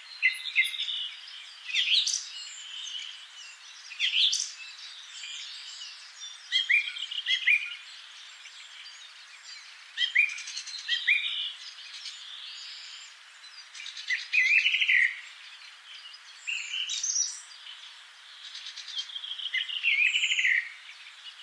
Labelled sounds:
Song Thrush (Turdus philomelos)
- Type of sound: song